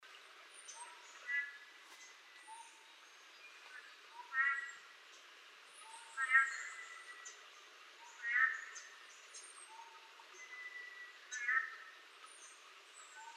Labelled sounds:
Blue-throated Motmot (Aspatha gularis)
- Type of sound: call
- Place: Campamento El Triunfo, Chiapas, Mexico
- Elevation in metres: 1900
- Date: 2015-03-24 06:22
- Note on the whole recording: two birds, and I alternated between them, favoring the one with less stream noise; one long call, apparently involving both birds